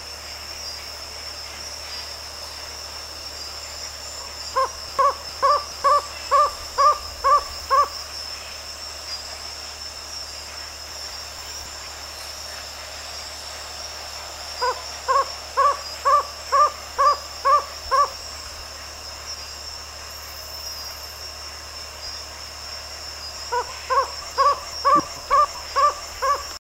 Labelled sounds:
Torotoroka Scops Owl (Otus madagascariensis)
- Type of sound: song